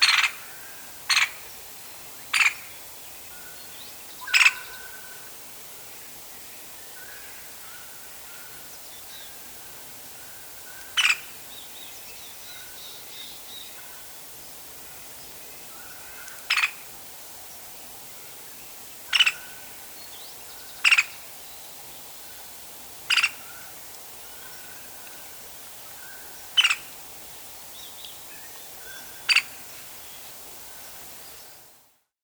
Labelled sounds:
White-headed Woodpecker (Leuconotopicus albolarvatus)
- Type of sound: call